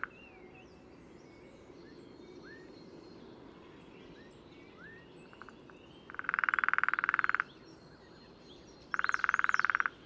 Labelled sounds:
Lesser Spotted Woodpecker (Dryobates minor)
- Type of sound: drumming